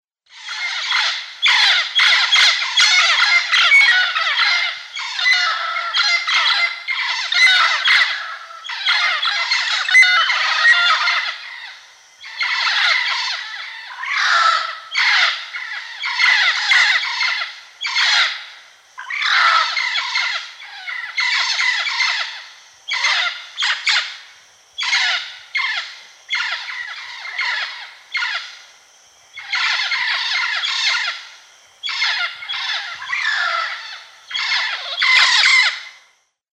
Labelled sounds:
Southern Mealy Amazon (Amazona farinosa)
- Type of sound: call
- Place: Lower Rio Caura area, Bolivar, Venezuela
- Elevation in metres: 50
- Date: 1992-04-16
- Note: ID certainty 100%. (Archiv. tape 2 side A track 35 seq. A)